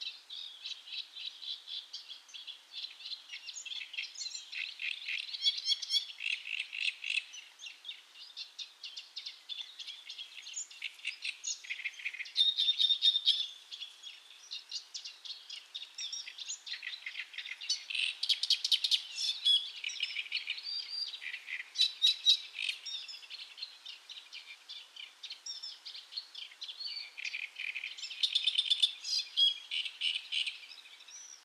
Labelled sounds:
Great Reed Warbler (Acrocephalus arundinaceus)
- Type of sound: song